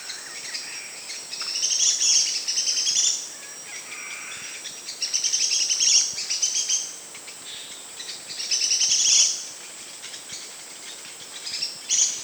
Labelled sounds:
Buff-rumped Woodpecker (Meiglyptes tristis)
- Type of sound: call
- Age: adult
- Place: Jelebu District (near Simpang Pertang), Negeri Sembilan, Malaysia
- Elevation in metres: 130
- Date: 1984-08-02 12:10
- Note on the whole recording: 4 birds in lower storey in swampy, secondary forest. Thunderstorm in distance